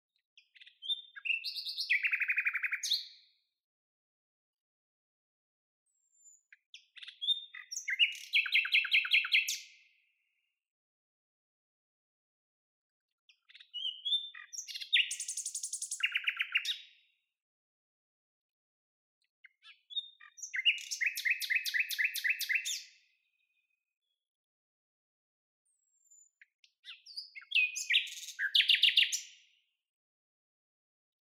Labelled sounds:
Common Nightingale (Luscinia megarhynchos)
- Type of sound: song